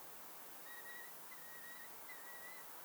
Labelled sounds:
Eurasian Curlew (Numenius arquata)
- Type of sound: nocturnal flight call
- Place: Arrondissement Brugge (near Brugge), West-Vlaanderen, Vlaams Gewest, Belgium
- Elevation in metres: 10
- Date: 2024-04-29 22:00